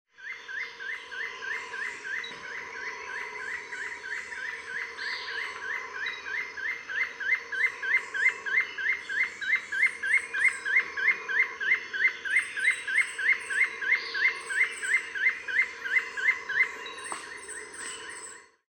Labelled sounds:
Spotted Puffbird (Bucco tamatia)
- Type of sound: song
- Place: Chocopot, Paramaribo outskirts, Suriname
- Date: 2014-03-08 06:30